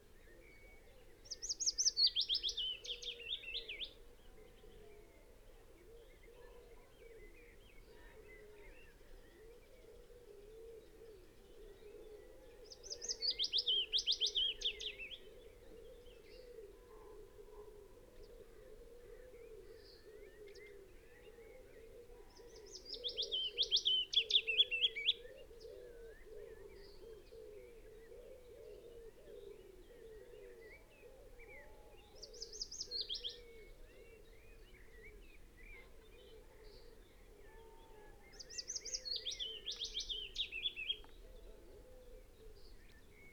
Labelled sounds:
Willow Warbler (Phylloscopus trochilus)
- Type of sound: song